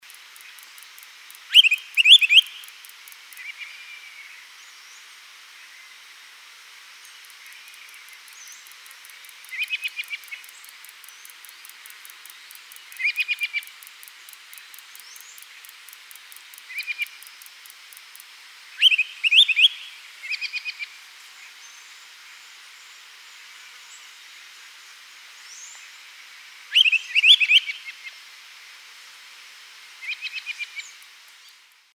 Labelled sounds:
Araripe Manakin (Antilophia bokermanni)
- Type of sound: song
- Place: Barbalha, CE. Arajara Park, Brazil
- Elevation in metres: 725
- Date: 2001-11-13 16:07
- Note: Nascente do Ceu, near Arajara Park. Immature male